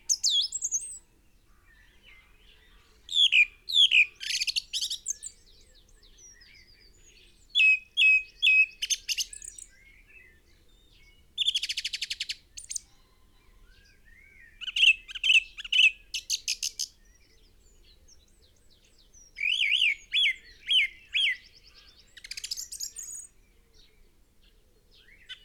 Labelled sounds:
Song Thrush (Turdus philomelos)
- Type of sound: song